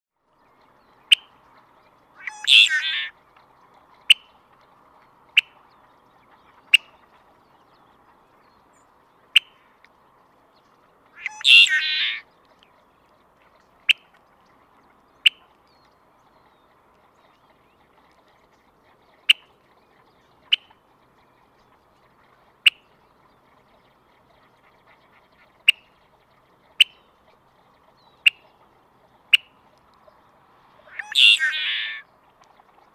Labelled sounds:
Red-winged Blackbird (Agelaius phoeniceus)
- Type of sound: call, song
- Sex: male
- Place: Otay Lakes, San Diego Co., California, United States
- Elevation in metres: 140
- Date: 2018-02-10 07:53
- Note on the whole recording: one male